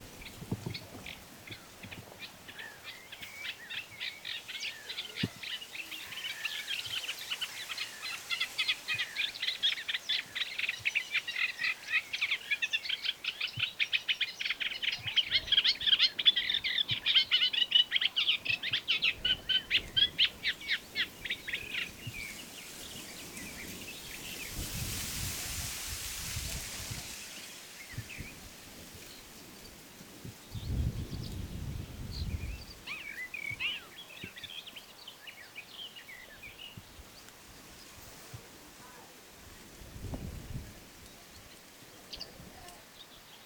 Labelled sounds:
Eurasian Reed Warbler (Acrocephalus scirpaceus)
- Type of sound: song
- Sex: male
- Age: adult
- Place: Lillesø (near Storvorde), Aalborg Municipality, North Denmark Region, Denmark
- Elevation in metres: 0
- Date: 2021-05-22 13:28